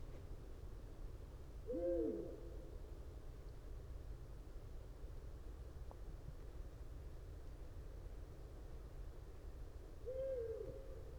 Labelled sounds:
Eurasian Eagle-Owl (Bubo bubo)
- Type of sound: song
- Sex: female, male
- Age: adult
- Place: Laguna de Constanzana (near Bernardos), Segovia, Castilla y León, Spain
- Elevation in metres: 800
- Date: 2022-02-21 19:30
- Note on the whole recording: Couple singing in a Pinus pinaster forest